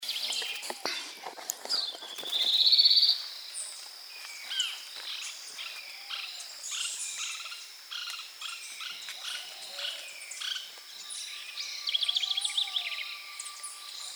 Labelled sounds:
Foothill Elaenia (Myiopagis olallai)
- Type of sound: call, song
- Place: Ridge NE of Puerto Ocopa, Junin dept., Peru
- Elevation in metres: 1350
- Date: 2012-06-24 07:35